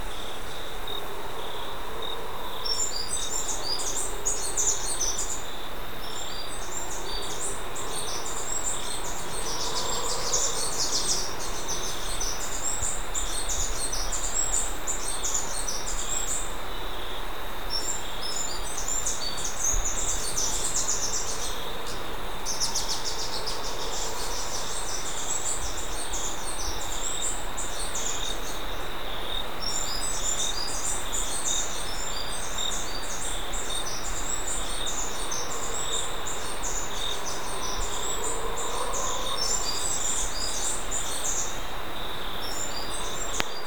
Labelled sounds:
Andean Emerald (Uranomitra franciae)
- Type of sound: song
- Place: Cañón del río Barbas, Filandia, Quindío, Colombia
- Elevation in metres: 1800
- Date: 2007-11-19 05:45
- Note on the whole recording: Three birds singing in Understory of low Montane humid forest. Weather: Cloudy. Code: OHM008A_0540 Amazilia franciae Equipment: Marantz PMD 222 with Sennheiser ME 66, TDK 60 SA-II